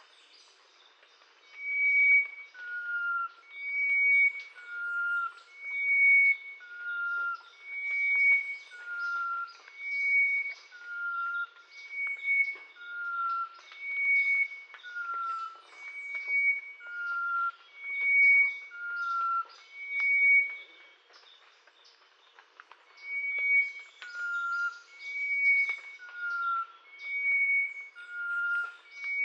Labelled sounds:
Chestnut-breasted Wren (Cyphorhinus thoracicus)
- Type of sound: alarm call